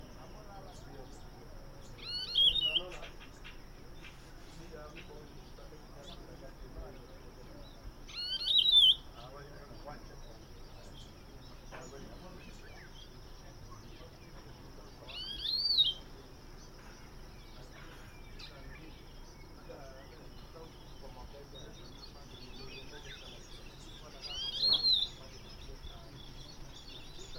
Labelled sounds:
Southern Grosbeak-Canary (Crithagra buchanani)
- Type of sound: song
- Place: Satao Elerai, Kajiado County, Kenya
- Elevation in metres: 1500
- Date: 2017-12-24 17:30